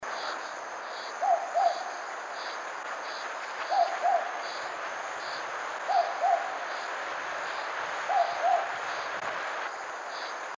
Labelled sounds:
Timor Boobook (Ninox fusca)
- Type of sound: song
- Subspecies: semicollaris
- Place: Melihara, near Los Palos, East Timor
- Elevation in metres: 380
- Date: 2005-05-15